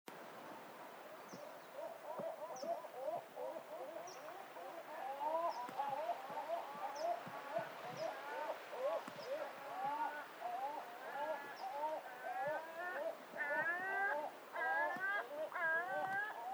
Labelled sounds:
Yellow-footed Gull (Larus livens)
- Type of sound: call
- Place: Isla Santa Catalina, Baja California Sur, Mexico
- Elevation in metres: 5
- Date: 2019-02-16 10:19
- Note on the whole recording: interval altered at 1:18 and 2:04 for more distant, soft calls; adults on the rocky shoreline; moderate wave noise